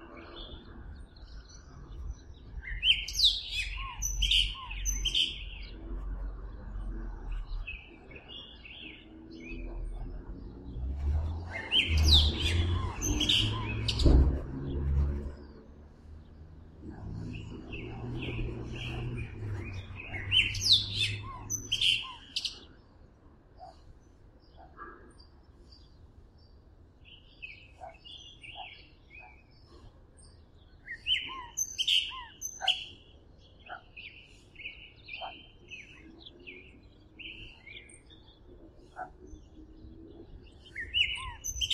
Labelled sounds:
Blue Mockingbird (Melanotis caerulescens)
- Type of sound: song